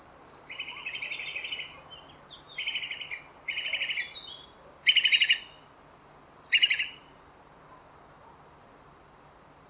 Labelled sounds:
Iberian Green Woodpecker (Picus sharpei)
- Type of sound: flight call
- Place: Sítio de Cabanas, São Vicente, Braga, Braga, Portugal
- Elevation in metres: 150
- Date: 2024-01-30 10:56